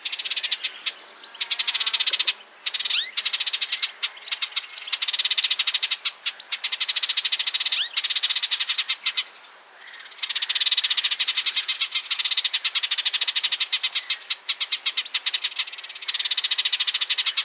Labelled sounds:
Melodious Warbler (Hippolais polyglotta)
- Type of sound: alarm call
- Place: Vauvert, Gard, Languedoc-Roussillon, France
- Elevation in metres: 0
- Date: 2017-06-14 17:00
- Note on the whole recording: Two birds alarming near the nest